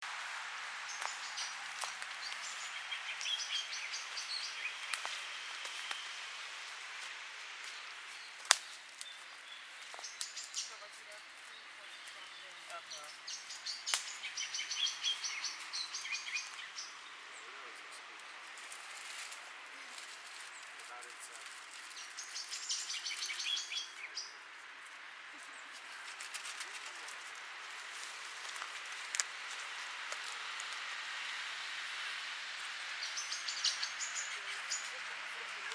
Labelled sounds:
Blue-grey Saltator (Saltator coerulescens)
- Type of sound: song
- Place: Coxipo, Cuiabá, Mato Grosso, Brazil
- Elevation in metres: 160
- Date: 2017-04-03 06:30